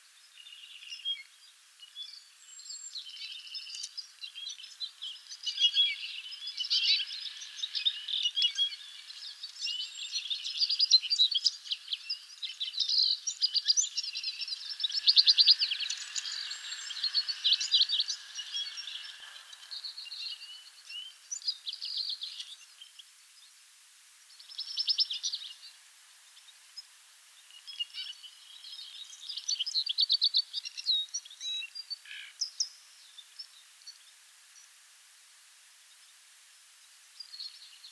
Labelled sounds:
Lawrence's Goldfinch (Spinus lawrencei)